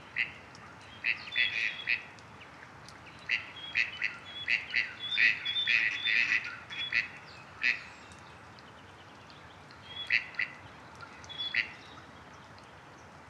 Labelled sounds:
Gadwall (Mareca strepera)
- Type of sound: call